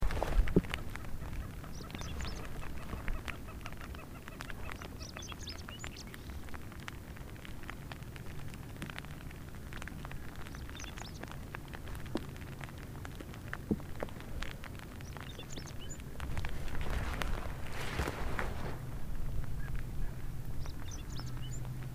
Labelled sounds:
Hellmayr's Pipit (Anthus hellmayri)
- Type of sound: song
- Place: Abra Pampa, Cochinoca, Jujuy Province, Argentina
- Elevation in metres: 3500
- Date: 2013-01-20 12:00